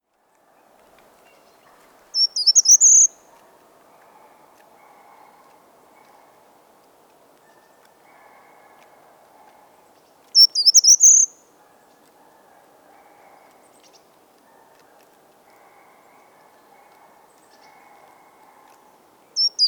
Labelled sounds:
Short-toed Treecreeper (Certhia brachydactyla)
- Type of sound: song
- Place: ROD Browarnik (near Tychy), Tychy, śląskie, Poland
- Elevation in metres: 260
- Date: 2021-01-31 12:32